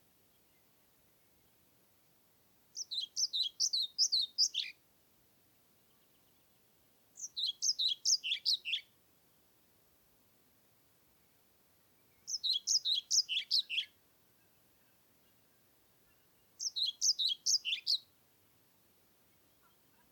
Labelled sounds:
European Pied Flycatcher (Ficedula hypoleuca)
- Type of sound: song